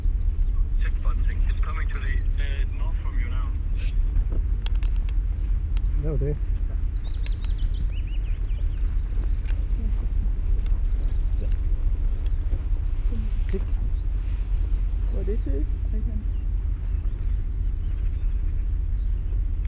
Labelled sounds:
Little Bunting (Emberiza pusilla)
- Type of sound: flight call
- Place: Kabeltromlebakken, Grenen, Skagen, Fredrikshavn Kommune, Denmark
- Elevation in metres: 0
- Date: 2024-05-05 08:25
- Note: Migrating back SW and landing in some distance. Recording not edited. Thanks to JB for confirming the ID